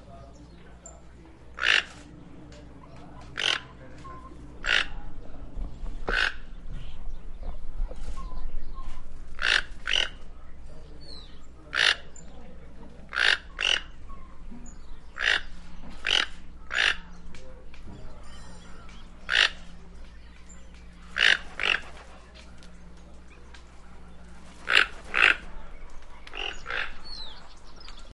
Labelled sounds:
Toco Toucan (Ramphastos toco)
- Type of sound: song